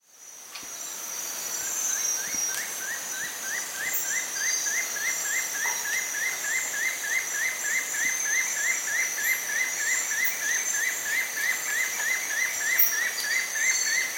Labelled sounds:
Spotted Puffbird (Bucco tamatia)
- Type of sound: song
- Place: Roura, Crique Saint-Georges, French Guiana
- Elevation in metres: 10
- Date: 2019-11-01 06:00